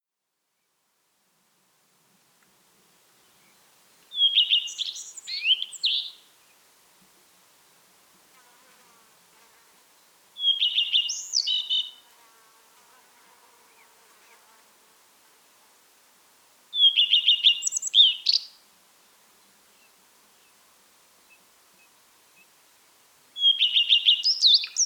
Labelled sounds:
Common Redstart (Phoenicurus phoenicurus)
- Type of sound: song
- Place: Malga San Giorgio, Lessinia, Verona, Veneto, Italy
- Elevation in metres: 1500
- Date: 2013-05-12 10:00